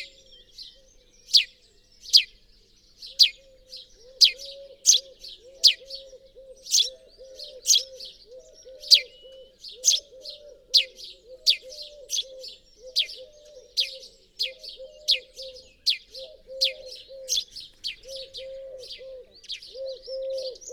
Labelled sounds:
House Sparrow (Passer domesticus)
- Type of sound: call